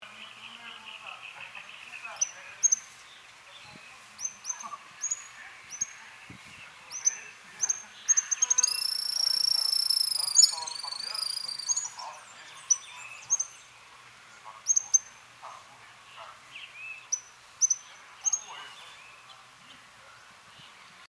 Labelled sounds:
Cattle Tyrant (Machetornis rixosa)
- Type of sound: song
- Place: Pousada Piuval, Poconé, Mato Grosso, Brazil
- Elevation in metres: 120
- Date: 2019-09-09 08:00